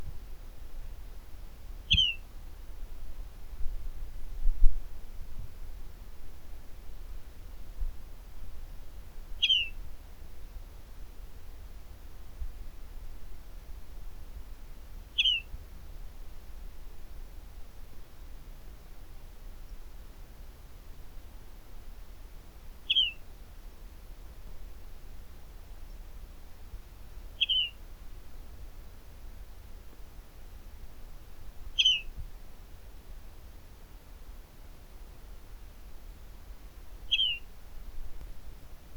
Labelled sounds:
Lapland Longspur (Calcarius lapponicus)
- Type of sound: call
- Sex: male
- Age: adult
- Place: Flatruet, Härjedalen, Jämtlands län, Sweden
- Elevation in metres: 950
- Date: 2021-07-15 13:30